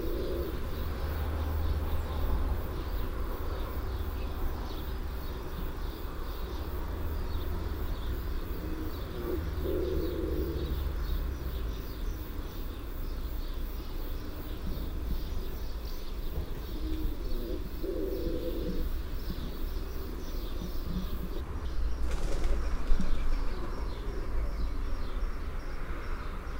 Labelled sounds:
Common Wood Pigeon (Columba palumbus)